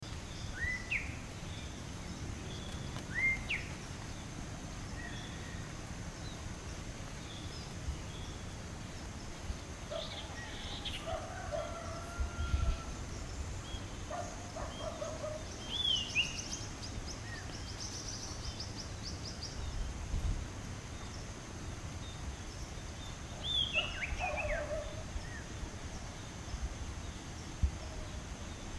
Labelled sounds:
Common Iora (Aegithina tiphia)
- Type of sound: song
- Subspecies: scapularis
- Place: Tegallalang, Kabupaten Gianyar, Bali, Indonesia
- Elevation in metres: 500
- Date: 2017-09-26 11:30
- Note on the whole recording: Bird singing and imitating a plaintive cuckoo song at 0:36 and 0:48. Some intervals shortened